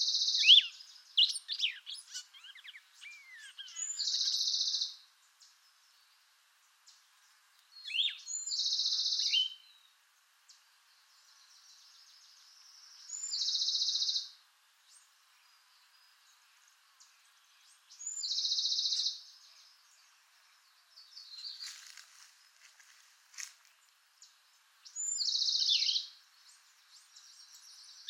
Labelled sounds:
Plumbeous Vireo (Vireo plumbeus)
- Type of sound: song